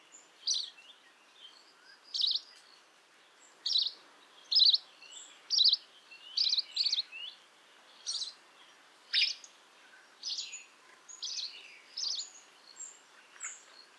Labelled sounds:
Two-barred Warbler (Phylloscopus plumbeitarsus)
- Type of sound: call
- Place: Tai Mei Tuk Catchment, Tai Po, New Territories, China
- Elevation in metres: 70
- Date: 2021-11-16 08:30
- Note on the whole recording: Disturbed evergreen broadleaf secondary forest. Normalised, 7dB NR, 12dB HP 1kHz